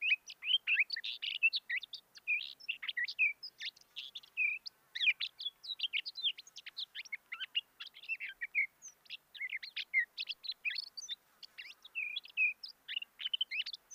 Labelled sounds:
Sage Thrasher (Oreoscoptes montanus)
- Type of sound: song